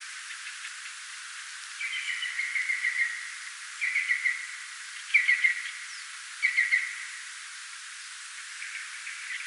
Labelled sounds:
European Green Woodpecker (Picus viridis)
- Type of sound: call
- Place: Siebentischwald, Augsburg, Bavarian Swabia, Bavaria, Germany
- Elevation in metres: 500
- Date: 2014-10-25 10:00